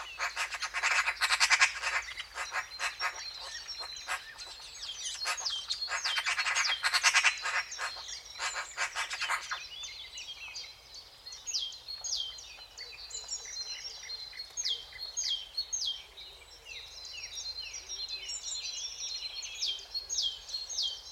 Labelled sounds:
Common Chiffchaff (Phylloscopus collybita)
- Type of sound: dawn song